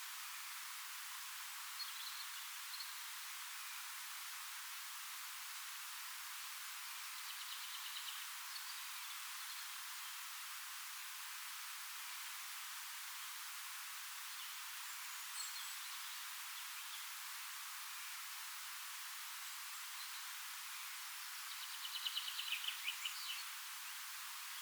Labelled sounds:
Common Chaffinch (Fringilla coelebs)
- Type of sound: song